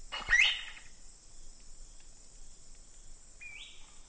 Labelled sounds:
Blue-backed Manakin (Chiroxiphia pareola)
- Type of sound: call
- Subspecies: pareola
- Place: AM-354, Km 18, Amazonas, Brazil
- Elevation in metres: 40
- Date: 2017-09-08 15:15